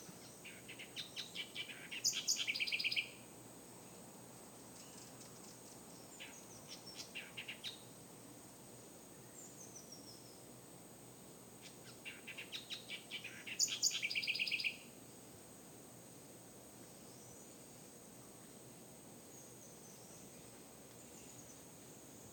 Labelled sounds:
House Wren (Troglodytes aedon)
- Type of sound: song
- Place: Portobelo, Provincia de Colón, Panama
- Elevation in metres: 90
- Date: 2017-09-23 09:00